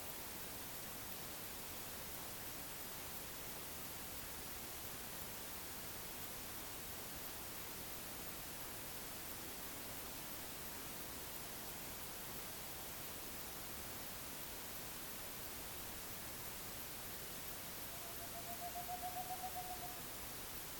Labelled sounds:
Boreal Owl (Aegolius funereus)
- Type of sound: song